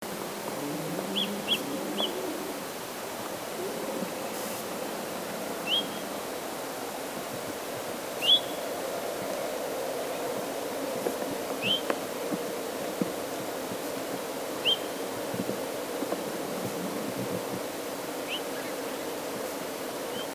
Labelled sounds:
Great Rosefinch (Carpodacus rubicilla)
- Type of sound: call
- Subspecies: rubicilla
- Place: Stepantsminda (Kazbegi), Caucasius Mountains, Georgia
- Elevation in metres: 3700
- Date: 2012-09-13 12:10